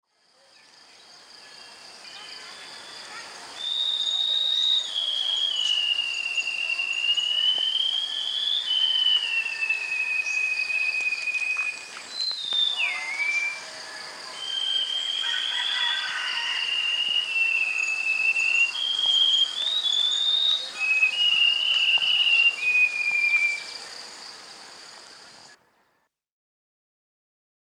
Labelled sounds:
Black Shama (Copsychus cebuensis)
- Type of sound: song
- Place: Cebu (near Cebu City), Cebu, Central Visayas, Philippines
- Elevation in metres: 750